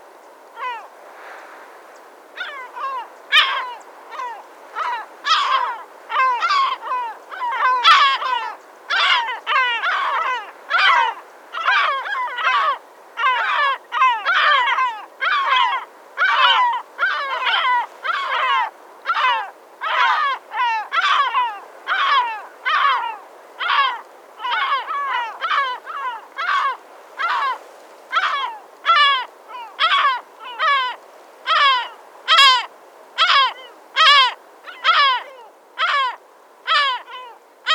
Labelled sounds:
Yellow-legged Gull (Larus michahellis)
- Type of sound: flight call